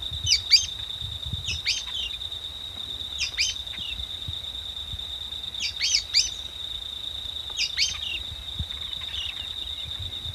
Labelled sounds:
Sooty-fronted Spinetail (Synallaxis frontalis)
- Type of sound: duet